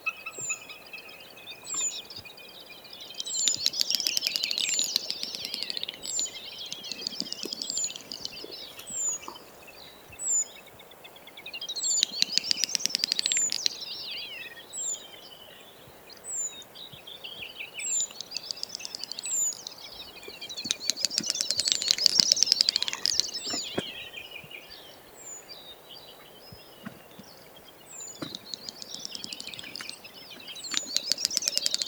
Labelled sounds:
Great Snipe (Gallinago media)
- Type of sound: lekking display male